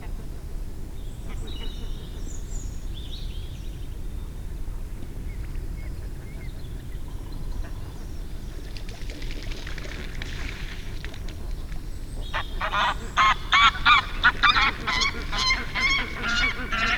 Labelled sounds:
Greylag Goose (Anser anser)
- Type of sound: call